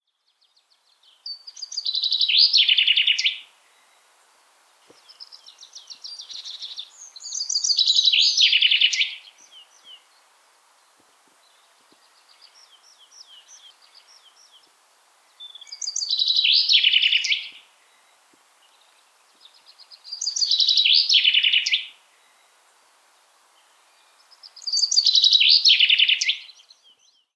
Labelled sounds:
Common Chaffinch (Fringilla coelebs)
- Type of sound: song
- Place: Ederheide, Ede, Netherlands
- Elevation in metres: 40
- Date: 2022-04-19 08:53